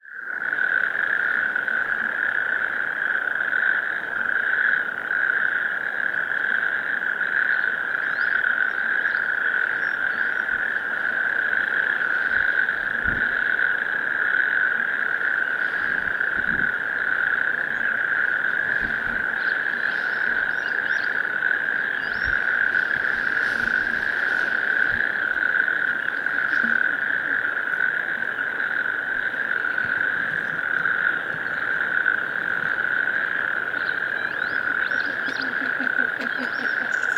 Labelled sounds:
Natterjack Toad (Epidalea calamita)
- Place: Holme-next-the-sea, Norfolk, United Kingdom
- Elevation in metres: 0
- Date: 2001-05-02 21:00